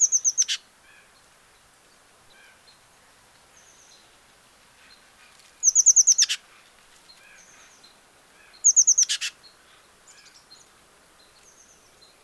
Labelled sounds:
Oak Titmouse (Baeolophus inornatus)
- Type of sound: call